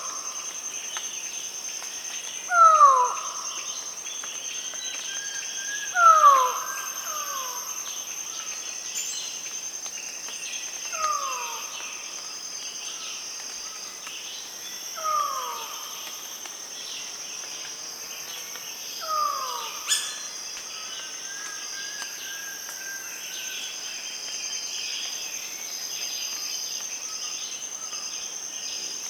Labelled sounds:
Slaty-backed Forest Falcon (Micrastur mirandollei)
- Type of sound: song